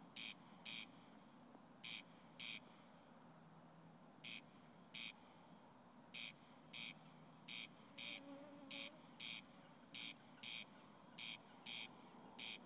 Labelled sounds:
Corn Crake (Crex crex)
- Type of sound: song